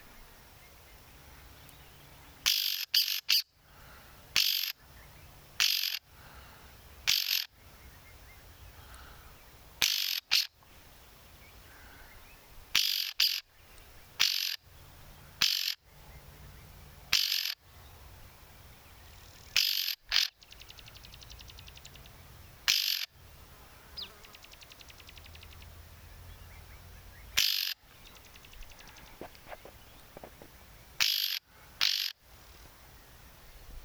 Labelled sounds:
Gurney's Sugarbird (Promerops gurneyi)
- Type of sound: alarm call